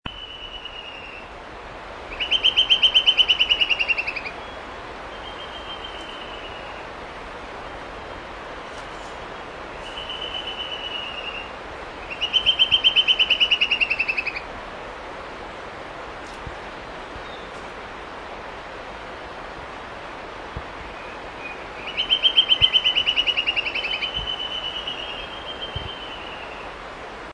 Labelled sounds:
Rufous-backed Antvireo (Dysithamnus xanthopterus)
- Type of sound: song
- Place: Serra dos Órgãos National Park - RJ, Brazil
- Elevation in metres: 1400
- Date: 2007-07-18 12:30